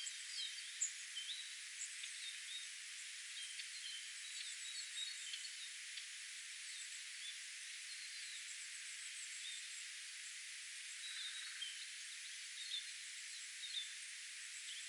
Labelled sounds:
Goldcrest (Regulus regulus)